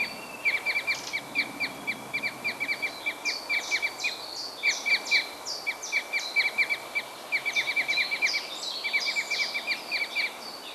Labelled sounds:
Red Crossbill (Loxia curvirostra)
- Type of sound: call